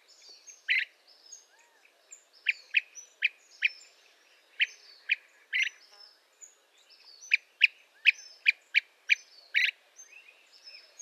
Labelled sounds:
Brown-crested Flycatcher (Myiarchus tyrannulus)